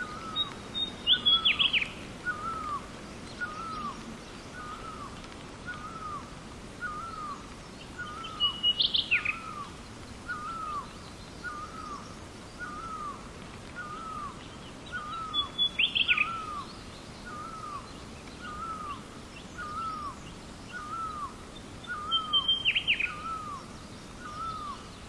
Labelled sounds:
Great Barbet (Psilopogon virens)